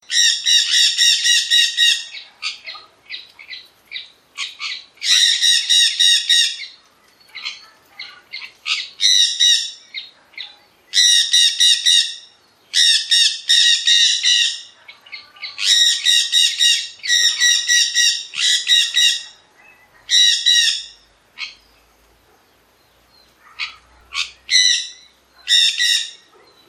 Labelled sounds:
Golden-capped Parakeet (Aratinga auricapillus)
- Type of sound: song
- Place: Reserva do Setor Sítio de Recreio Caraíbas-Goiânia, Goiás, Brazil
- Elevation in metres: 750
- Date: 2019-03-12 14:49